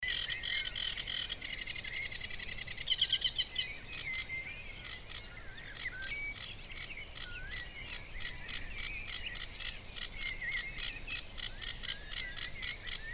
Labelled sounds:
Sedge Warbler (Acrocephalus schoenobaenus)
- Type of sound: song
- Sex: male
- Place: Dervaig, Argyll and Bute, Scotland, United Kingdom
- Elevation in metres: 0
- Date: 2011-05-02 09:55
- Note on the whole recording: Sedge warbler singing in a reedbed ... grasshopper warbler nearby ... open mics